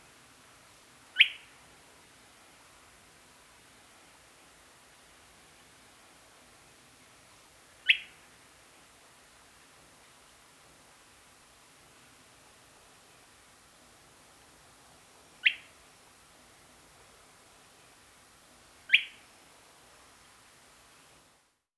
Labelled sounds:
Brown-crested Flycatcher (Myiarchus tyrannulus)
- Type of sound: call